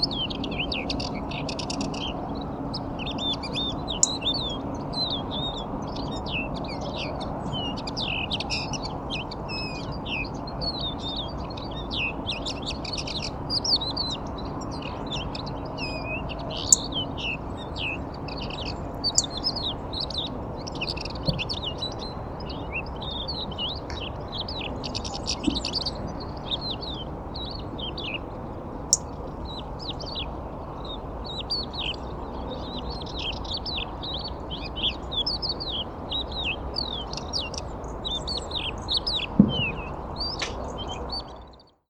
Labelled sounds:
Crested Lark (Galerida cristata)